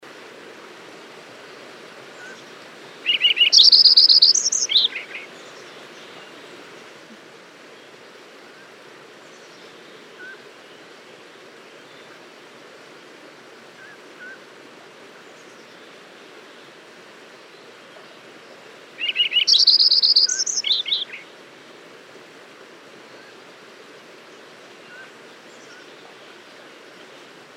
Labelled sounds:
Lincoln's Sparrow (Melospiza lincolnii)
- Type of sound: song
- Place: Granite Springs Rd, meadow below road, El Dorado County, California, United States
- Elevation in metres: 1700
- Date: 2019-06-24 05:46